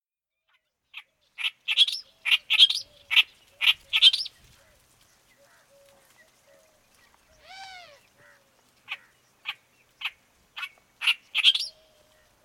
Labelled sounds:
Clamorous Reed Warbler (Acrocephalus stentoreus)
- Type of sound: song
- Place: Lulu Island, Abu Dhabi, United Arab Emirates
- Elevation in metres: 0
- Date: 2020-03-09 08:30
- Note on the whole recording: One singing at very close range in reedbed of small lake. High pass filter (1000Hz/6db) applied to reduce wind hum. Also Collared Dove, Eurasian Reed Warbler (consistently in background almost throughout), House Crow Pallid Swift, Grey Francolin and White-eared Bulbul